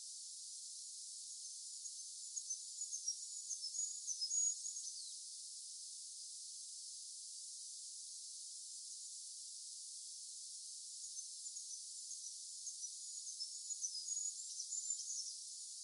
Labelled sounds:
Goldcrest (Regulus regulus)
- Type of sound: song